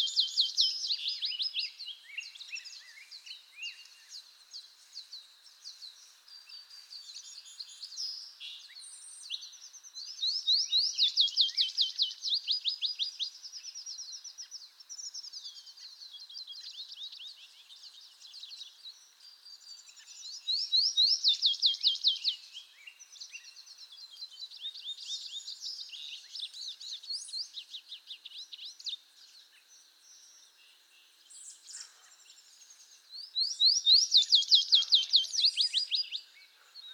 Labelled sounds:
Cinnamon-rumped Seedeater (Sporophila torqueola)
- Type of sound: song